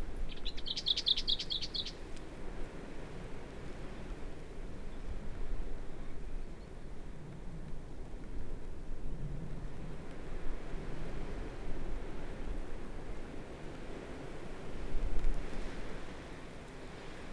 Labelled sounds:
Lesser Whitethroat (Curruca curruca)
- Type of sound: song